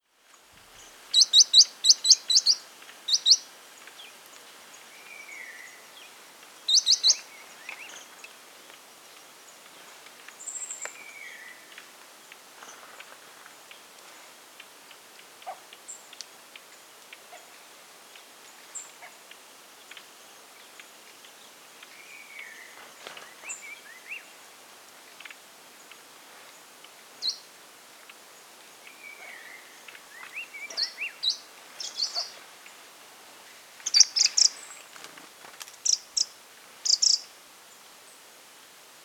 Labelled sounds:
White-browed Fulvetta (Fulvetta vinipectus)
- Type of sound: call
- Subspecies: ripponi
- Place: Mount Victoria, Myanmar
- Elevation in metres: 2500
- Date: 2019-11-21 16:18